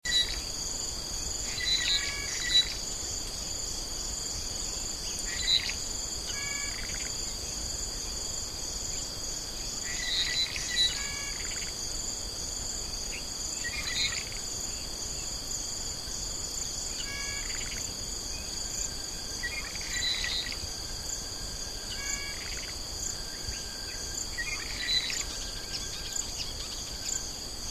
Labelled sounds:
Mosque Swallow (Cecropis senegalensis)
- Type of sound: song
- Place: Xanadu Farm, Lusaka, Zambia
- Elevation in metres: 1400
- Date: 2009-11-25 13:20